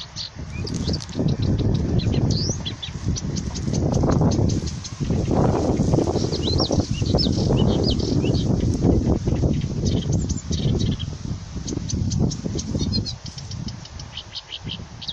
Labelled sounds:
Blyth's Reed Warbler (Acrocephalus dumetorum)
- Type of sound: song